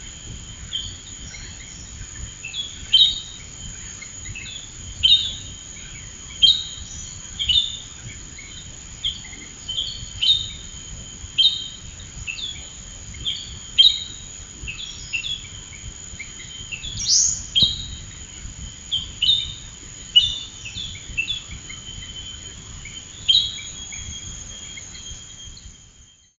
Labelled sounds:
Black-and-white Bulbul (Microtarsus melanoleucos)
- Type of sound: call